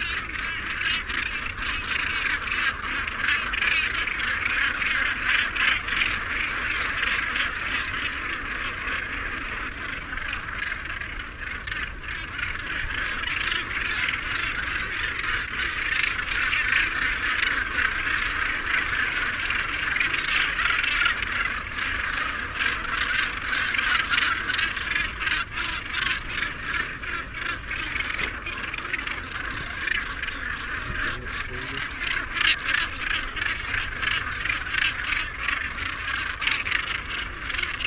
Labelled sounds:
Northern Gannet (Morus bassanus)